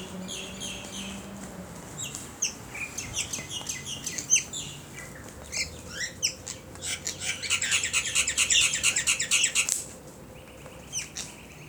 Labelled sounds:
Australian White Ibis (Threskiornis molucca)
- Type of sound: call